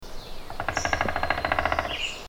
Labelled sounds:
Pileated Woodpecker (Dryocopus pileatus)
- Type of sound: drumming
- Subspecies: abieticola
- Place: Packwood, Lewis County, Washington, United States
- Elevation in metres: 360
- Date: 2015-06-18 06:03